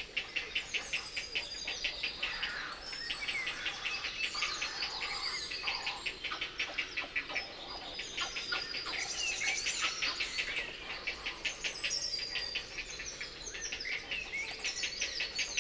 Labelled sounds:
Grey Heron (Ardea cinerea)